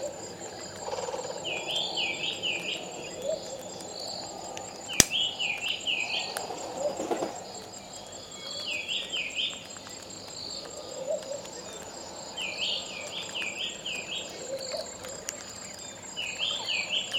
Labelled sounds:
White-browed Scrub Robin (Cercotrichas leucophrys)
- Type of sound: call